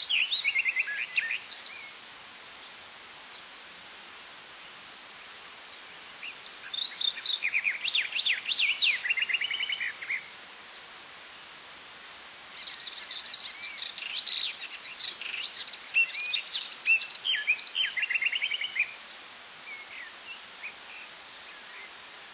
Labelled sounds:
Garden Warbler (Sylvia borin)
- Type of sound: song